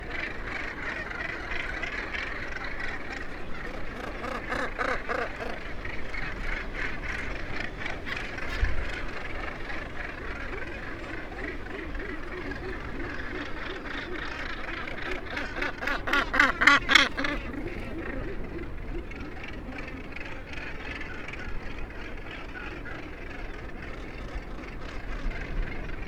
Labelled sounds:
Northern Gannet (Morus bassanus)
- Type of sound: call, flight call
- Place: Bempton, East Riding of Yorkshire, England, United Kingdom
- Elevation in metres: 50
- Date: 2016-04-10 07:15